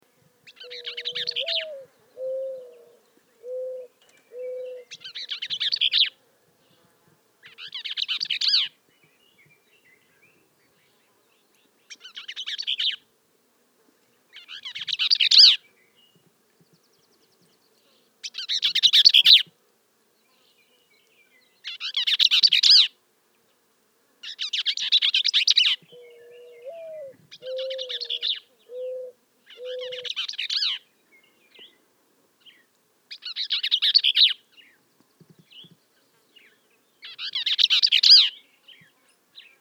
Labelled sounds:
Bell's Vireo (Vireo bellii)
- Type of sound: song
- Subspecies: arizonae
- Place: Round Valley, Chiricahua Mountains, Cochise Co., Arizona, United States
- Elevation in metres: 1300
- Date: 2020-04-15 08:13